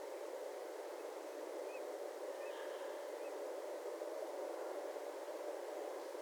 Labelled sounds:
Eurasian Teal (Anas crecca)
- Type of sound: nocturnal flight call
- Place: Avignon, Vaucluse, Provence-Alpes-Côte d'Azur, France
- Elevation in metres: 20
- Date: 2020-04-03 21:00